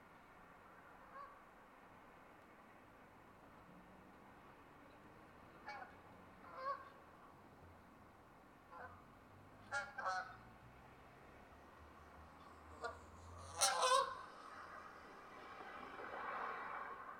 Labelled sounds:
Canada Goose (Branta canadensis)
- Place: Great Britain (near Highbridge), Somerset, England, United Kingdom
- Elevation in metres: 10
- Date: 2020-04-07 21:45